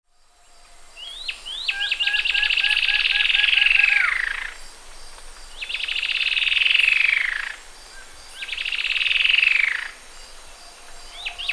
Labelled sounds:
Bluish-slate Antshrike (Thamnomanes schistogynus)
- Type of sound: canto
- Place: Reserva Florestal Humaitá, Brazil
- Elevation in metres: 180
- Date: 2018-07-18 18:55